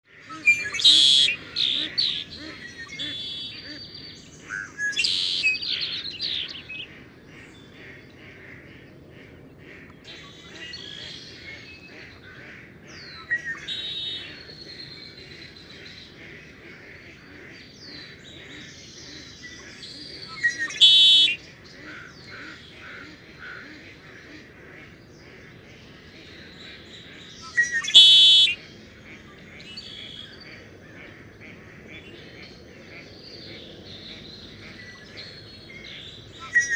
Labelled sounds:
Red-winged Blackbird (Agelaius phoeniceus)
- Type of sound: song
- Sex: male
- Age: adult
- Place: Jericho Beach Park (near Vancouver), Metro Vancouver, British Columbia, Canada
- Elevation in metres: 10
- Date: 2003-05-01 07:00
- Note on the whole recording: Mono recording, one Sennheiser mic. with Marantz cassette recorder